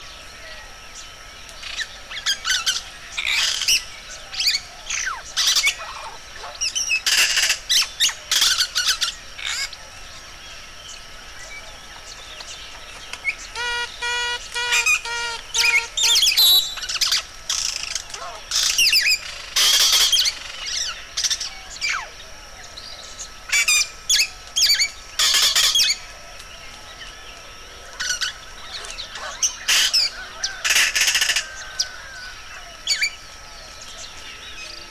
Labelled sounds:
Mexican Cacique (Cassiculus melanicterus)
- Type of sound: call
- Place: Puerto Arista, Chiapas, Mexico
- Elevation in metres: 0
- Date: 2001-03-17 08:00
- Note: ID certainty 100%. (Archiv. tape 123 side B track 27 seq. A)